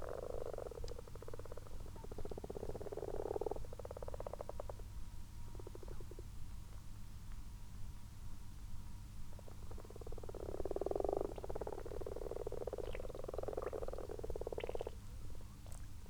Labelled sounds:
Common Frog (Rana temporaria)
- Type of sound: advertisement call